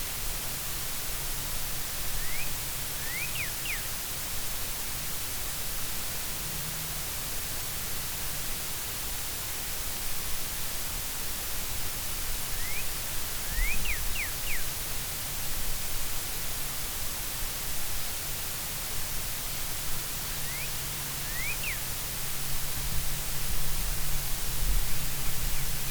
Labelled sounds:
Northern Cardinal (Cardinalis cardinalis)
- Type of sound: song